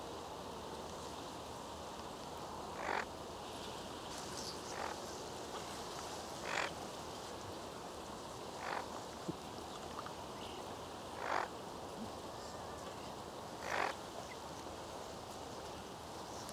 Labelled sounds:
Eurasian Wigeon (Mareca penelope)
- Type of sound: call